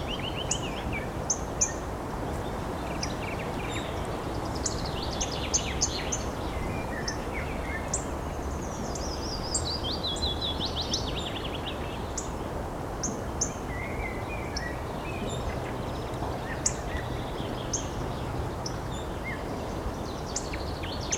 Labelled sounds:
Hawfinch (Coccothraustes coccothraustes)